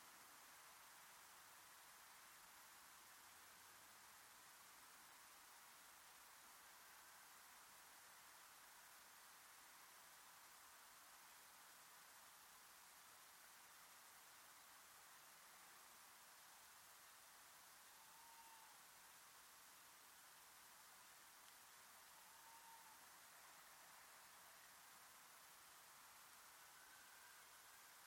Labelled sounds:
Tawny Owl (Strix aluco)
- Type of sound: song